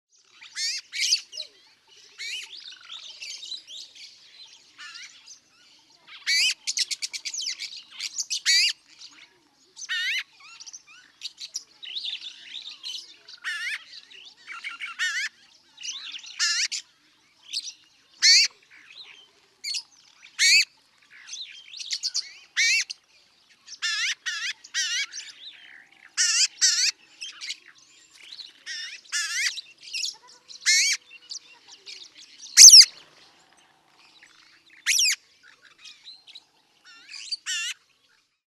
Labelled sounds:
Rufous-tailed Weaver (Histurgops ruficauda)
- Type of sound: call
- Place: Tarangire entrance road, Manyara, Tanzania
- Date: 2019-10-29 07:45